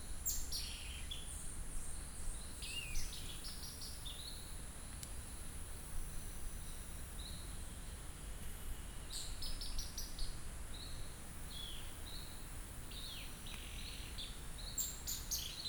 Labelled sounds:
Golden-headed Manakin (Ceratopipra erythrocephala)
- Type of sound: song
- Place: Metetí, Darién, Panama
- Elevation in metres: 50
- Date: 2017-05-25 10:17
- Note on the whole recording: Several males displaying and singing